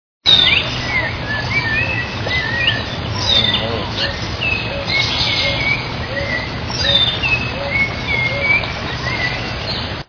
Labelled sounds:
Yellow-backed Oriole (Icterus chrysater)
- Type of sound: song
- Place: Monumento Natural Cerro Maria Lionza, Yaracuy, Venezuela
- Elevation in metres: 300
- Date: 2019-02-11 07:12
- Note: Bosque ribereño, epoca seca